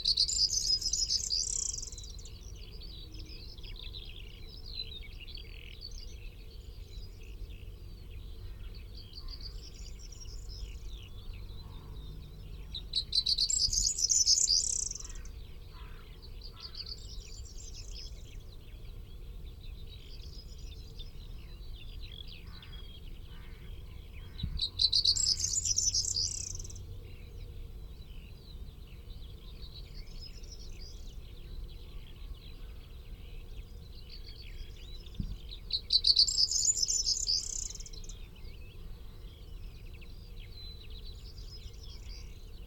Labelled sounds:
Corn Bunting (Emberiza calandra)
- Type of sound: song